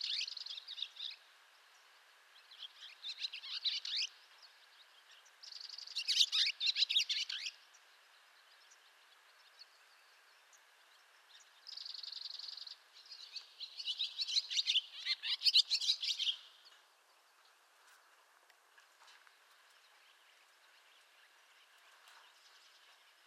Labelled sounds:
Barn Swallow (Hirundo rustica)
- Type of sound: song